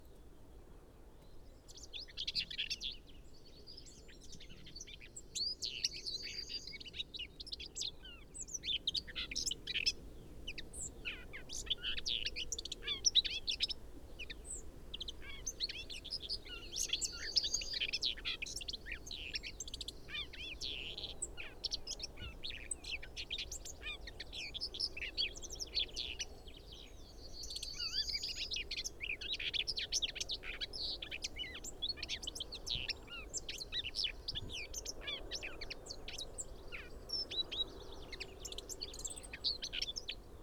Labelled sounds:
Common Whitethroat (Curruca communis)
- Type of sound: song, subsong
- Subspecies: communis
- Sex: male
- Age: adult
- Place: Ryedale District(near Helperthorpe), North Yorkshire, England, United Kingdom
- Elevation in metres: 80
- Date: 2020-07-13 08:29
- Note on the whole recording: Whitethroat song ... dpa 4060s in parabolic to Mixpre3 ... not edited ... background noise